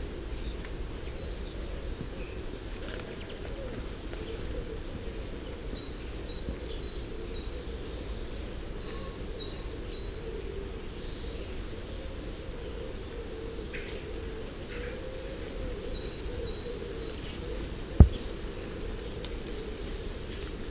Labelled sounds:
Spotted Flycatcher (Muscicapa striata)
- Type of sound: begging call